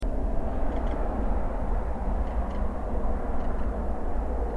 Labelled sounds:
Common Moorhen (Gallinula chloropus)
- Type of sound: nocturnal flight call
- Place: Great Britain (near Severn Beach), South Gloucestershire, England, United Kingdom
- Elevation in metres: 10
- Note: Tascam DR05X, no modifcations, bird not seen